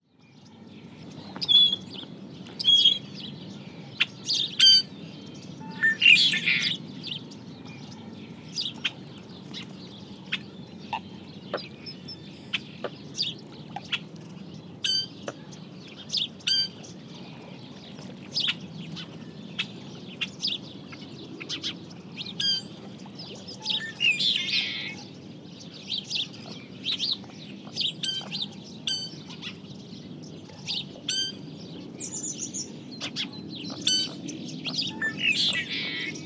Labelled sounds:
Red-winged Blackbird (Agelaius phoeniceus)
- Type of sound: call, song
- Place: Merced National Wildlife Refuge, Merced County, California, United States
- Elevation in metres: 30
- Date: 2017-02-13 10:09
- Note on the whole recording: not sure if that's a Bushtit at 1:06